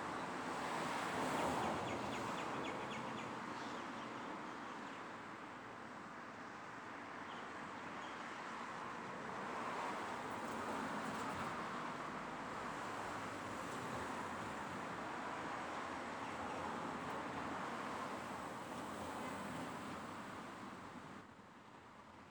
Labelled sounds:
Common Myna (Acridotheres tristis)
- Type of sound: song